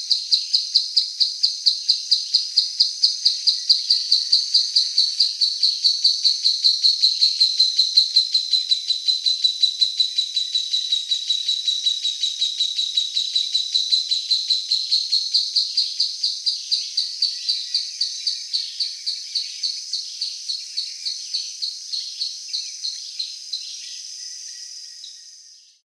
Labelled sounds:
Plain-winged Woodcreeper (Dendrocincla turdina)
- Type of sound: song